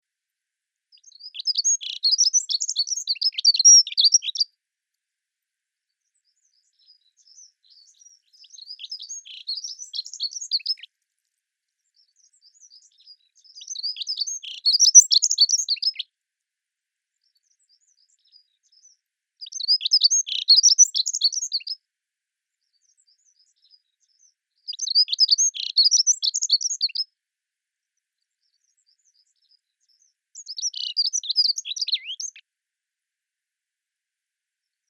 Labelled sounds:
Dunnock (Prunella modularis)
- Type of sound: song
- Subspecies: modularis
- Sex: male
- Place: Vysoké Tatry, Poprad, Prešovský kraj, Slovakia
- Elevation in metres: 1700
- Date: 2017-05-08 15:00